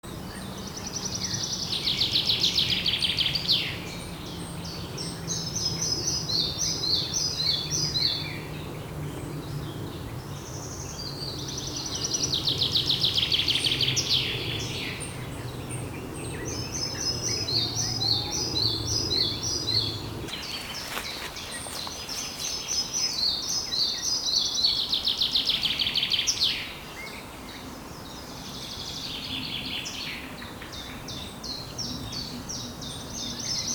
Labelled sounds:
Red-breasted Flycatcher (Ficedula parva)
- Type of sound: song
- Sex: male
- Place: Cheboksary, gorod Cheboksary, Республика Чувашская - Чувашия, Russian Federation
- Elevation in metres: 190
- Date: 2014-06-08 09:30